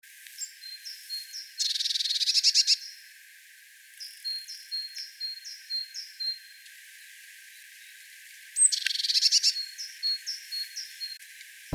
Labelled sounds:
Eurasian Blue Tit (Cyanistes caeruleus)
- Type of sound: call
- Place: Cheboksary, gorod Cheboksary, Республика Чувашская - Чувашия, Russian Federation
- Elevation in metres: 190
- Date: 2014-03-22 11:00